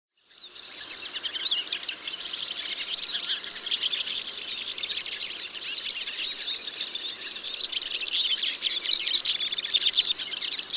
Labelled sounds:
Black-chinned Siskin (Spinus barbatus)
- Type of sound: song
- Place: Termas de Chillan, VIII Región, Chile
- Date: 2018-12-01 18:00